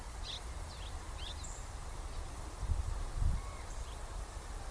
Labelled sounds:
Red-rumped Swallow (Cecropis daurica)
- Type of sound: flight call
- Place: Sítio de Cabanas, São Vicente, Braga, Braga, Portugal
- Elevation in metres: 150
- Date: 2022-10-04 10:02